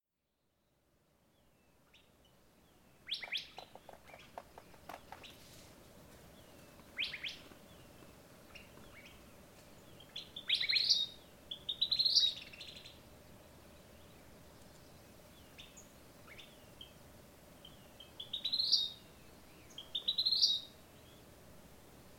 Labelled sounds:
Vermilion Flycatcher (Pyrocephalus obscurus)
- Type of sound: song
- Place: Stateline Rd. east of Portal, San Simon Valley, Cochise County, Arizona, United States
- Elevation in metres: 1300
- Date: 2018-05-09 05:30